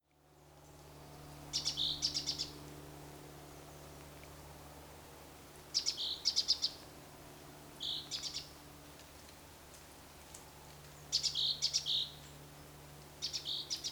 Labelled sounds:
Great Tit (Parus major)
- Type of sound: call
- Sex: male
- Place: Naturpark Stromberg-Heuchelberg, Baden-Württemberg, Germany
- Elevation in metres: 340
- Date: 2016-11-01 13:00
- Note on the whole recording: Male accompanied by female. Same birds as XC341236. Deciduous forest